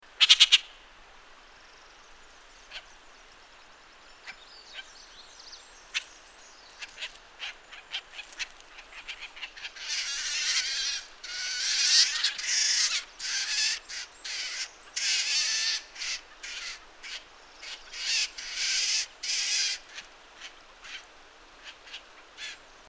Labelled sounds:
Canada Jay (Perisoreus canadensis)
- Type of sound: begging call, call
- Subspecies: canadensis
- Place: Moose Brook, Coos Co., New Hampshire, United States
- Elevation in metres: 630
- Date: 2011-05-26 09:00
- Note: natural vocalizations; calls from an adult bird and begging calls from two juveniles